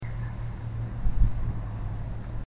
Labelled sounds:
Great Hanging Parrot (Loriculus stigmatus)
- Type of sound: flight call
- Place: Tapakolintang, Sulawesi (near Kotamobagu/Dumoge Bone), Indonesia
- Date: 2011-08-15 09:50